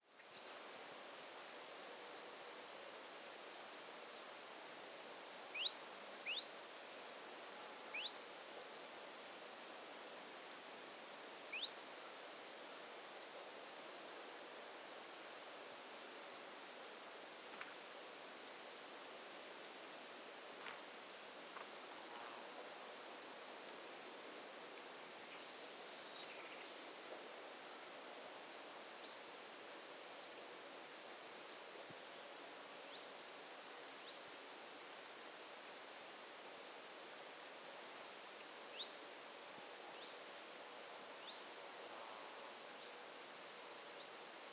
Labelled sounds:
Common Firecrest (Regulus ignicapilla)
- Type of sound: call
- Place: Murat-sur-Vèbre, Tarn, Occitanie, France
- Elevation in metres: 1100
- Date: 2017-10-20 16:40
- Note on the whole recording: 2 birds. High-pass filtered (1000Hz, 6dB)